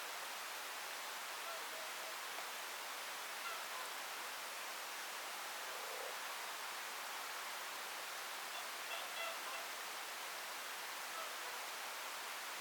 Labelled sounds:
Whooper Swan (Cygnus cygnus)
- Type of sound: nocturnal flight call
- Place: Belton Woods, Grantham, United Kingdom
- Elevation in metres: 130
- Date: 2021-03-19 20:30
- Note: Part of a large movement of Whoopers